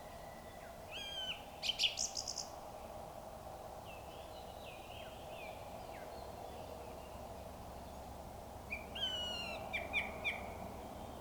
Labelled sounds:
Song Thrush (Turdus philomelos)
- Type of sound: song